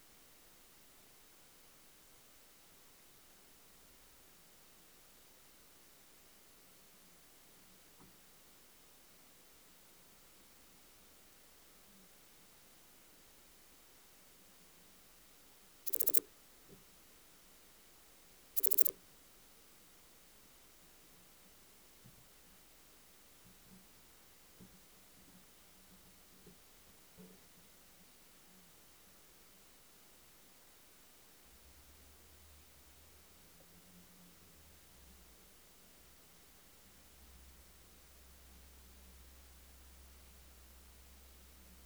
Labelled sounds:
Graceful Bush-cricket (Pachytrachis gracilis)
- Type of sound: calling song